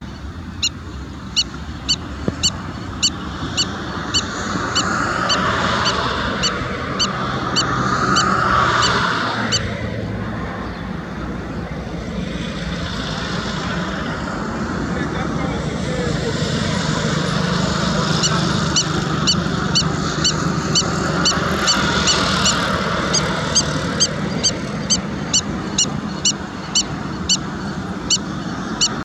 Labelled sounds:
Spur-winged Lapwing (Vanellus spinosus)
- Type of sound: song
- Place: Nouakchott, Nouakchott, Nouakchott, Mauritania
- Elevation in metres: 0
- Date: 2016-03-15 12:53